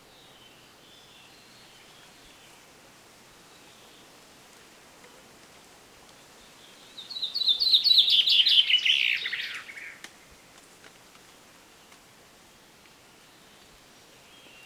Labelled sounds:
Common Chaffinch (Fringilla coelebs)
- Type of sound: song